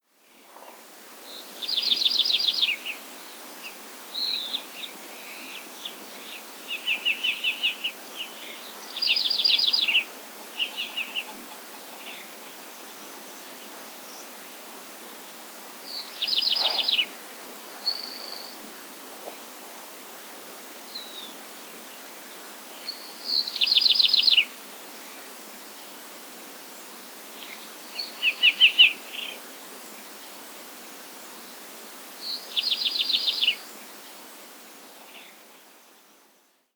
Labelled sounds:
House Wren (Troglodytes aedon)
- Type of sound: call, song
- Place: Fremont, Alameda County, California, United States
- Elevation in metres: 20
- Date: 1995-06-01